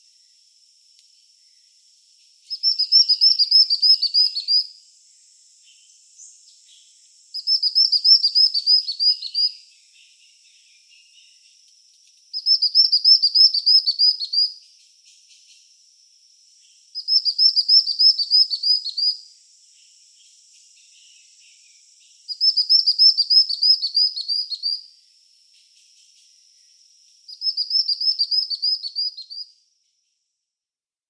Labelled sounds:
White-bibbed Antbird (Myrmoderus loricatus)
- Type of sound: song